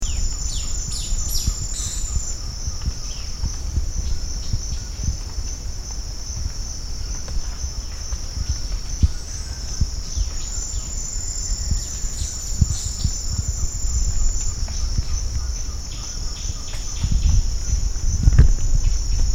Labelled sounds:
Golden-headed Manakin (Ceratopipra erythrocephala)
- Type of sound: call, song
- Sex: male
- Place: Manaus, Amazonas, Brazil
- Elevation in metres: 40
- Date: 2010-06-11 07:30